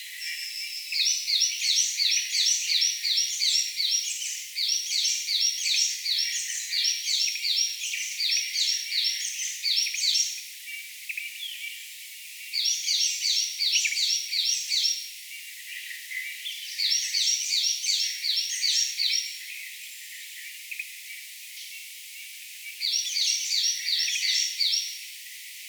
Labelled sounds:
Red-capped Forest Warbler (Artisornis metopias)
- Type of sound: call
- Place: Suni camp, Chita Forest, southern Udzungwa Scarp, Tanzania
- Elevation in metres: 1502
- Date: 2019-07-22 07:10